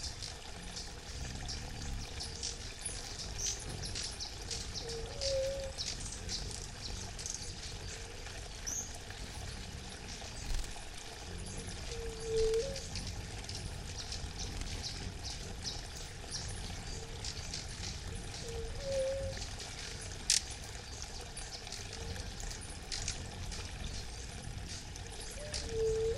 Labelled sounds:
White-tipped Dove (Leptotila verreauxi)
- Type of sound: song